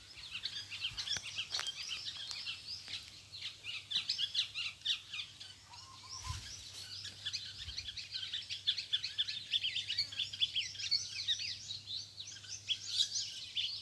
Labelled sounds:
Bar-breasted Honeyeater (Ramsayornis fasciatus)
- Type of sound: song
- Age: adult
- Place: Muirhead, City of Darwin, Northern Territory, Australia
- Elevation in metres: 20
- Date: 2023-11-12 07:41